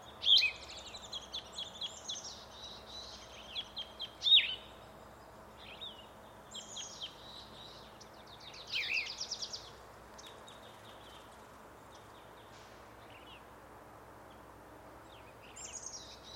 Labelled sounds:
Plumbeous Vireo (Vireo plumbeus)
- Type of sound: song